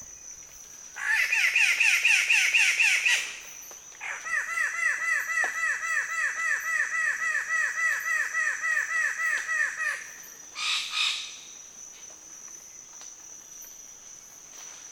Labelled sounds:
Standardwing (Semioptera wallacii)
- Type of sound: song